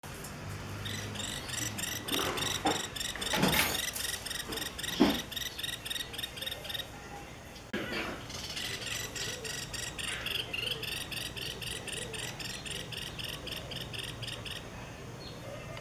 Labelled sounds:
African Grey Woodpecker (Dendropicos goertae)
- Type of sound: call
- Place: N'dorola, Kenedougou, Hauts-Bassins, Burkina Faso
- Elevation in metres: 340
- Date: 2018-11-21 08:30
- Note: Two recordings of same bird attached due to long break between calls